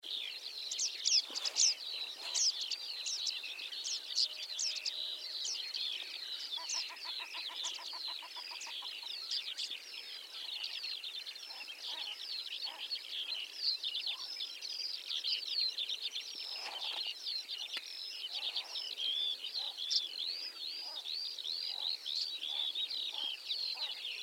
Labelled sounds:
Blyth's Pipit (Anthus godlewskii)
- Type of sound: call
- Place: Dzhidinsky District, Buryatia, Russian Federation
- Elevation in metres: 600
- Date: 2019-05-28 17:30